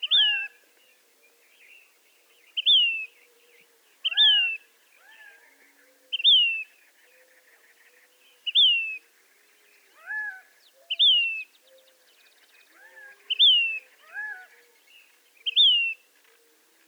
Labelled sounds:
Say's Phoebe (Sayornis saya)
- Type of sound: song